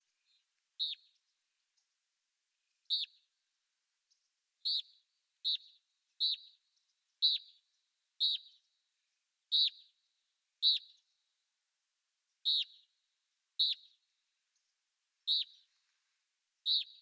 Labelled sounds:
Canyon Wren (Catherpes mexicanus)
- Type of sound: call
- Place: Monte Albán, Santa Cruz Xoxocotlán, Oaxaca, Mexico
- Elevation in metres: 1900
- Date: 2023-02-23 06:51